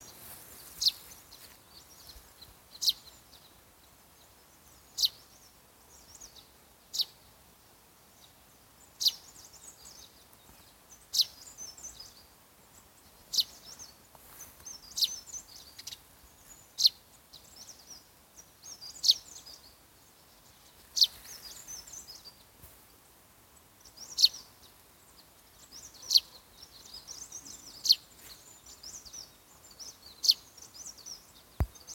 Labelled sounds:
Russet Sparrow (Passer cinnamomeus)
- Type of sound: call, song
- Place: Mukteshwar, Nainital, Uttarakhand, India
- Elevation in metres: 2300
- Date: 2018-10-18 07:00
- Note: A single individual was seen chirping away from a power line